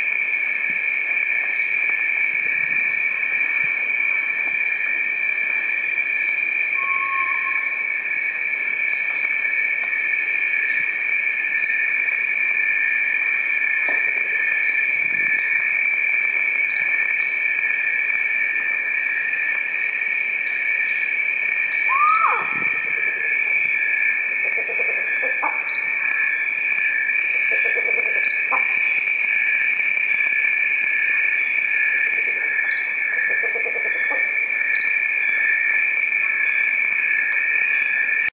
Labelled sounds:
Akun Eagle-Owl (Bubo leucostictus)
- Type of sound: song